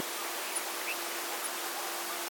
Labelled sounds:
European Nightjar (Caprimulgus europaeus)
- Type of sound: nocturnal flight call
- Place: Solsonès (near Solsona), Lleida, Catalunya, Spain
- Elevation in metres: 700
- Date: 2021-04-22 01:00